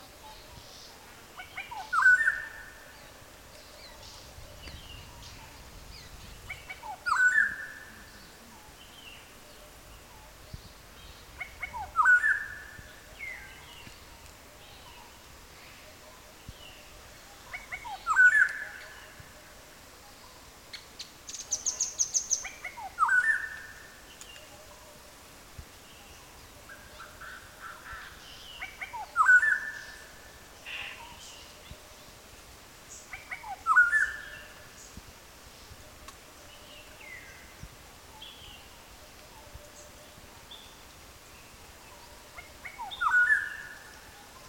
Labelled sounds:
Black-hooded Oriole (Oriolus xanthornus)
- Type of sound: song
- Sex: male
- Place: Sabsadao Station, Thablan National Park, Thailand
- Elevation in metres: 280
- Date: 2014-03-11 10:30
- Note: One male a few m up in trees, in open forest with tall trees and grass, east of ranger station